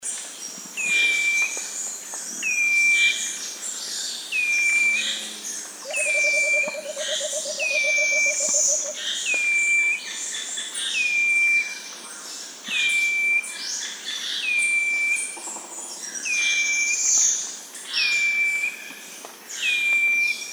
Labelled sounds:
Slaty-capped Shrike-Vireo (Vireolanius leucotis)
- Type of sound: song
- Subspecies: mikettae
- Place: Reserva Mangaloma, Pichincha, Ecuador
- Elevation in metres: 900
- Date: 2010-06-05 09:16